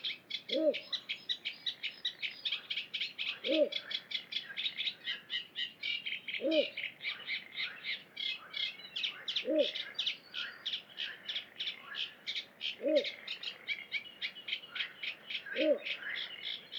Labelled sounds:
Little Bittern (Ixobrychus minutus)
- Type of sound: song